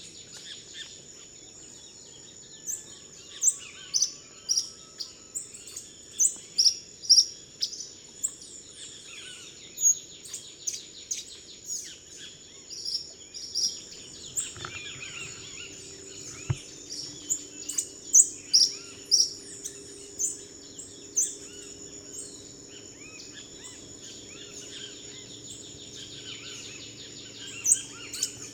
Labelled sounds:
Scaly-breasted Hummingbird (Phaeochroa cuvierii)
- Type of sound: song